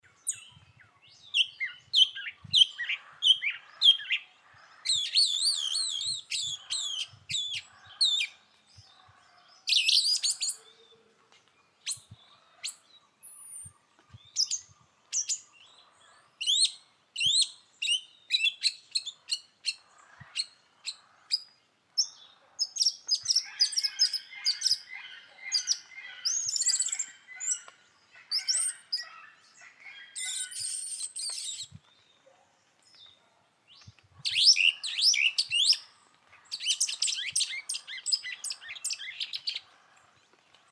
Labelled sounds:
Yellow-legged Thrush (Turdus flavipes)
- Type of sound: song
- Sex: male
- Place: Rio Preto, Itanhaém, São Paulo, Brazil
- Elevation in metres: 20
- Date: 2016-09-09 07:00